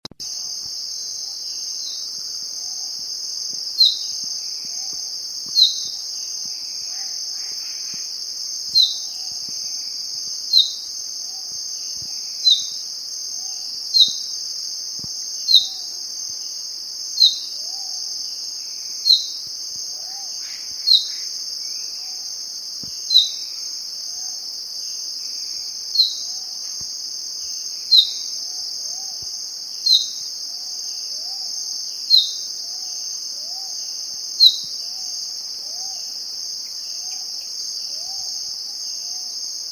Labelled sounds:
Peleng Fantail (Rhipidura habibiei)
- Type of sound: call
- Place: Kokolomboi, Peleng - site 2 above village, Indonesia
- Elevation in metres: 900
- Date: 2009-03-24 00:00